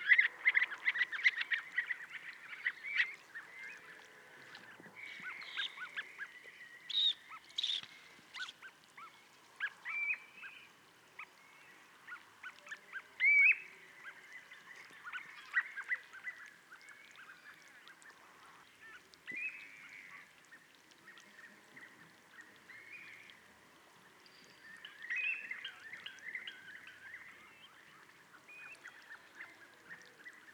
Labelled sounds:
Common Ringed Plover (Charadrius hiaticula)